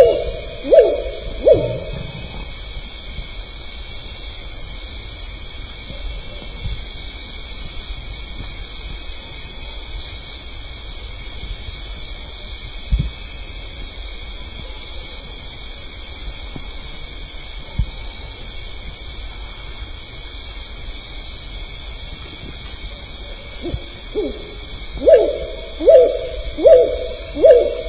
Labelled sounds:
Mottled Owl (Strix virgata)
- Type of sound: song